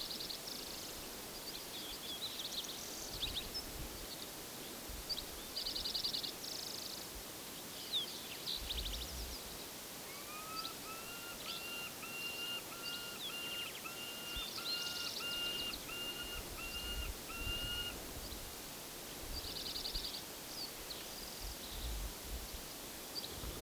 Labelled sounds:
Prairie Falcon (Falco mexicanus)
- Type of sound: call